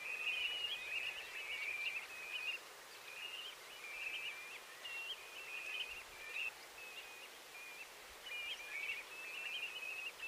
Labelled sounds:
Common Ringed Plover (Charadrius hiaticula)